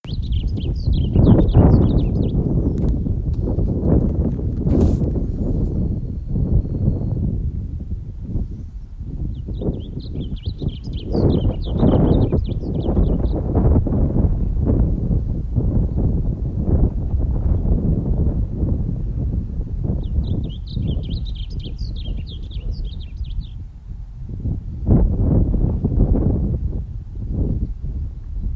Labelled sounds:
Blue Grosbeak (Passerina caerulea)
- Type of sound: song
- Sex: male
- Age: adult
- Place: Merkel, Taylor County, Texas, United States
- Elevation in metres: 650
- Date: 2020-06-14 19:30
- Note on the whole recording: Amplified. Mesquite trees near an intermittent creek